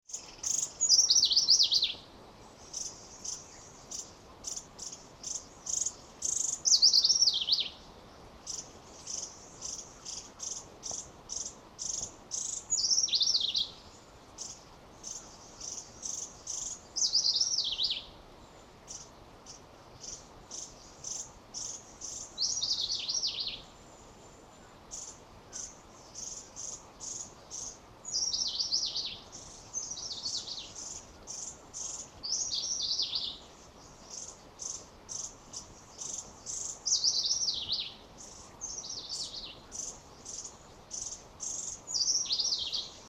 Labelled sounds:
Slaty-bellied Tesia (Tesia olivea)
- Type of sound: song
- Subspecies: olivea
- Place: Yuksom, West Sikkim, Sikkim, India
- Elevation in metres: 1700
- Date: 2016-04-13 11:28
- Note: This is a different individual to XC328976 the bird was calling from a shady gully approximately 1km from where XC328976 was seen